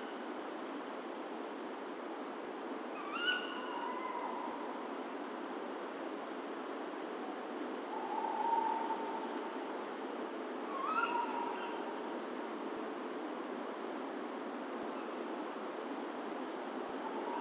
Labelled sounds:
Tawny Owl (Strix aluco)
- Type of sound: call